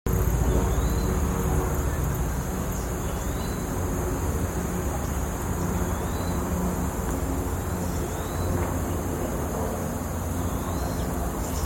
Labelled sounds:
Eastern Wood Pewee (Contopus virens)
- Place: San Cristobal de las Casas, San Cristóbal de las Casas, Chiapas, Mexico
- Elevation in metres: 2200
- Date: 2022-04-28 12:30